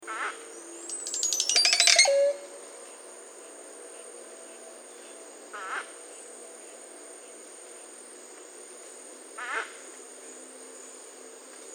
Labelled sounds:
Olive Oropendola (Psarocolius bifasciatus)
- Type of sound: song
- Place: Cristalino Jungle Lodge, MT, Brazil
- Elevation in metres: 250
- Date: 2009-08-21 10:30